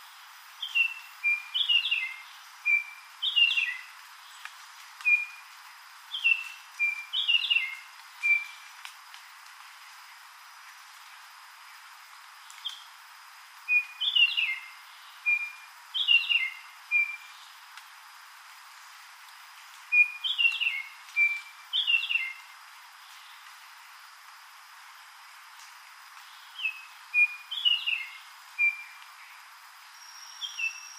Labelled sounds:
Red-crowned Ant Tanager (Habia rubica)
- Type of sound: song
- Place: Green Trail, Reserva Ecológica de Guapiaçu, RJ, Brazil
- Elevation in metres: 170
- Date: 2015-11-04 06:30